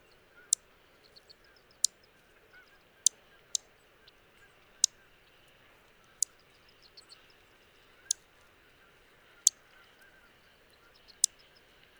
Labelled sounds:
Savannah Sparrow (Passerculus sandwichensis)
- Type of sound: call